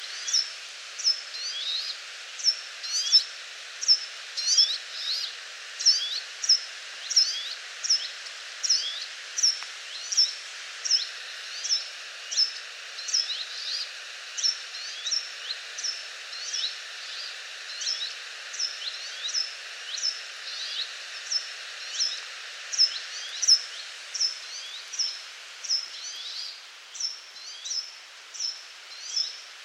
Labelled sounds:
Brambling (Fringilla montifringilla)
- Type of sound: call
- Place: Dividal, Målselv, Troms, Norway
- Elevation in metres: 420
- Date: 2014-06-20 08:00